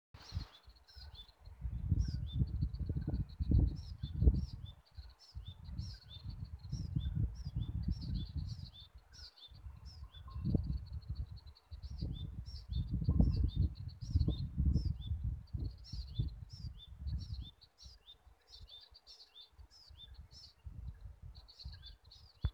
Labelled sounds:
Collared Sunbird (Hedydipna collaris)
- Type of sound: song
- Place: kwakilusu, oloitoktok, Kenya
- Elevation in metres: 1400
- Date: 2017-06-16 12:47
- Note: Habitat:riverine woodland